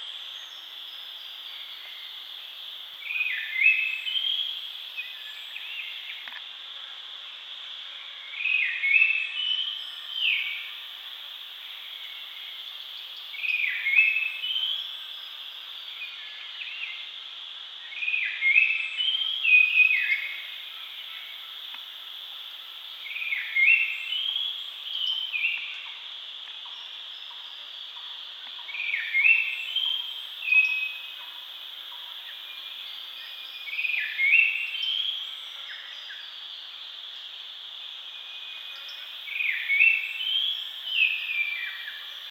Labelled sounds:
Orange Ground Thrush (Geokichla gurneyi)
- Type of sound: song